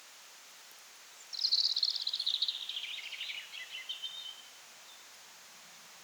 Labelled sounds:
European Robin (Erithacus rubecula)
- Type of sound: song
- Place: Hochtaunuskreis (near Neu-Anspach), Darmstadt, Hessen, Germany
- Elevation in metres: 650
- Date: 2019-04-19 11:30